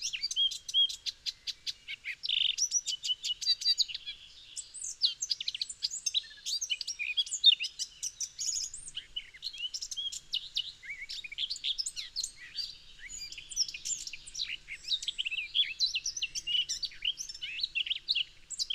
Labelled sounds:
Eurasian Blackcap (Sylvia atricapilla)
- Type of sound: song